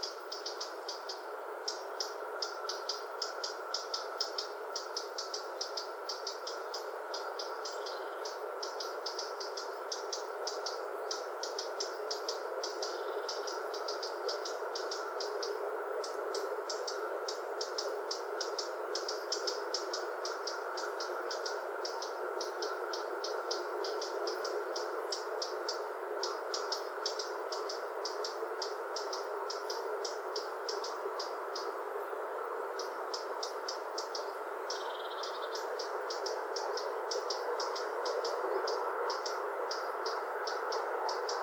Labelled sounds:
Eurasian Blackcap (Sylvia atricapilla)
- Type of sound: alarm call